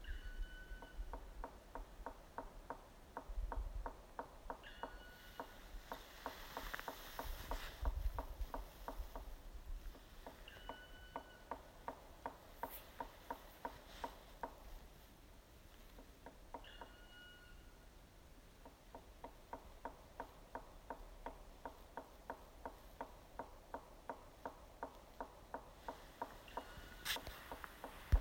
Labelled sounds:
Black Woodpecker (Dryocopus martius)